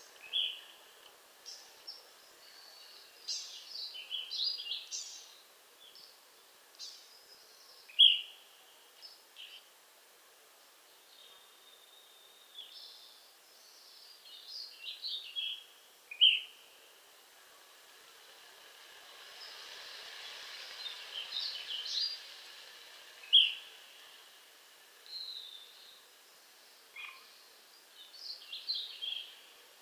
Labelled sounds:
Ash-throated Flycatcher (Myiarchus cinerascens)